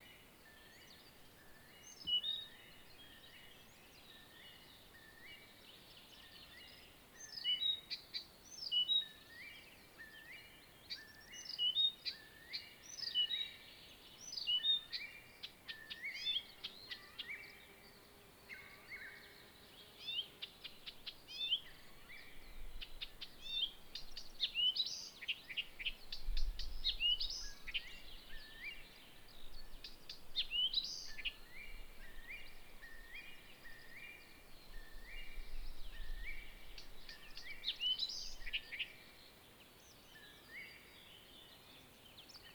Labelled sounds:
Blyth's Reed Warbler (Acrocephalus dumetorum)
- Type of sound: song
- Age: adult
- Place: Bashkino, Alexandrovsky District, Vladimirskaya oblast', Russian Federation
- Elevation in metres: 190
- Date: 2011-06-09 07:00